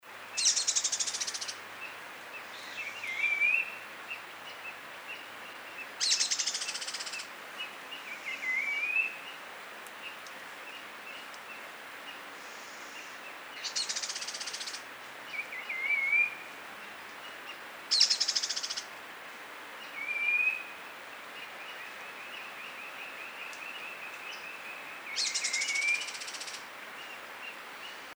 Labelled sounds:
Ferruginous Antbird (Drymophila ferruginea)
- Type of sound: call
- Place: Itatiaia National Park. Rio Maromba trail, Brazil
- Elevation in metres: 2400
- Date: 1998-06-28 08:40
- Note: montane forest - rattle in foreground, contact calls in background